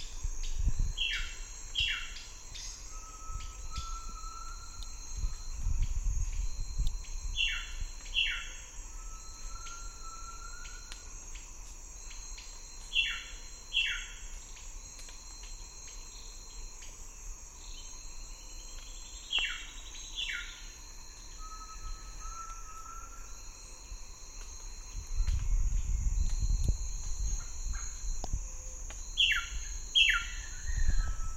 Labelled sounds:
Buff-breasted Wren (Cantorchilus leucotis)
- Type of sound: song